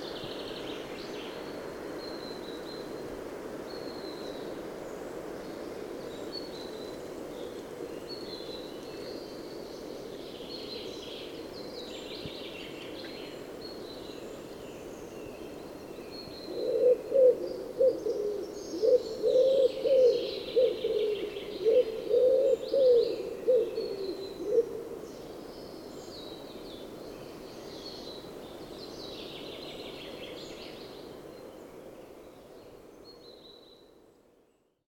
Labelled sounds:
Common Wood Pigeon (Columba palumbus)
- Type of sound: song